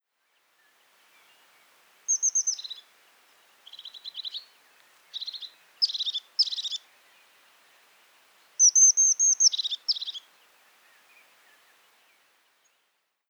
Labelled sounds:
European Crested Tit (Lophophanes cristatus)
- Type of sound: call
- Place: Vihtra, Põhja-Pärnumaa Rural Municipality, Pärnu County, Estonia
- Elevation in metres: 30
- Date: 2022-04-22 06:30